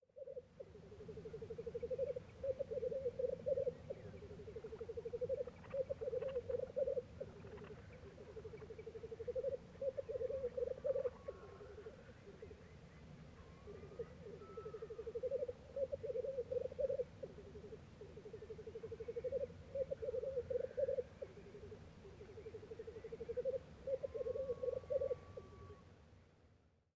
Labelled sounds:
Black Grouse (Lyrurus tetrix)
- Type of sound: song
- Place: Vetepere, Järva Parish, Järva maakond, Estonia
- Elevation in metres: 80
- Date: 2019-04-18 06:30